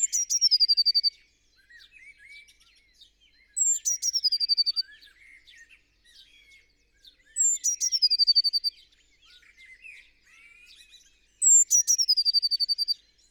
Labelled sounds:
Eurasian Blue Tit (Cyanistes caeruleus)